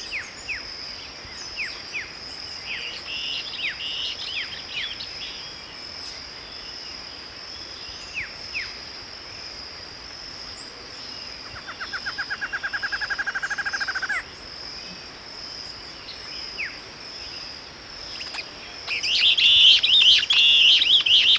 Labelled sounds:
Barred Antshrike (Thamnophilus doliatus)
- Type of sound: song